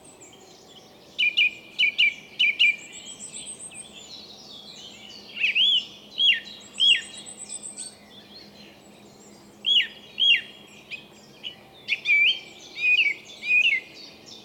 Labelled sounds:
Song Thrush (Turdus philomelos)
- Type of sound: song